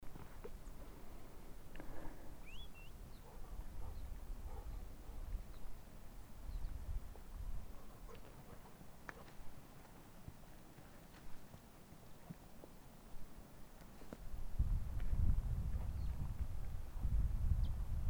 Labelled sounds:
Black-billed Shrike-Tyrant (Agriornis montanus)
- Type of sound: Song
- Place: El Quemado, cuesta Ruta 52, Jujuy, Argentina
- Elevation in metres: 4200
- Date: 2012-02-15 13:00
- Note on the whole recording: Primero atípico, luego característico. Niebla, no observado